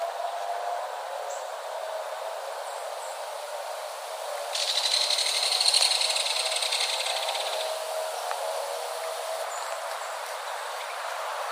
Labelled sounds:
Belted Kingfisher (Megaceryle alcyon)
- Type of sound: call, flight call
- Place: Dover, Kent County, Delaware, United States
- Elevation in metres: 10
- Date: 2016-10-28 18:00
- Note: Finally, my nemesis! I've been trying to record this bird for months but it always stops calling as soon as I get my phone out. Flew in in response to playback. Filtered and amplified